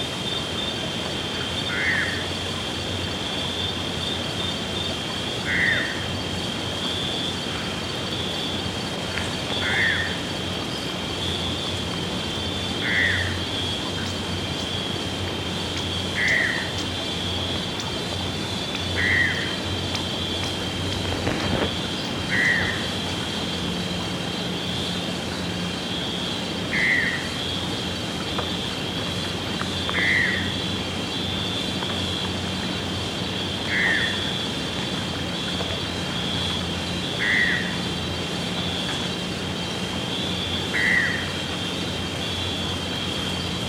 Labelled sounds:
Blackish Nightjar (Nyctipolus nigrescens)
- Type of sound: song